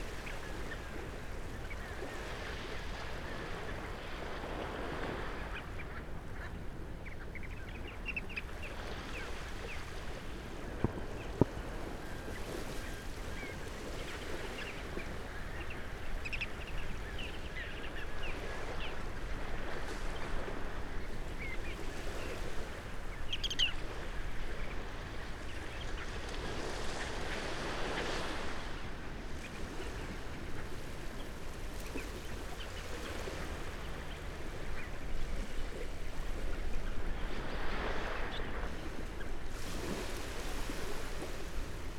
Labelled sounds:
Ruddy Turnstone (Arenaria interpres)
- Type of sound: call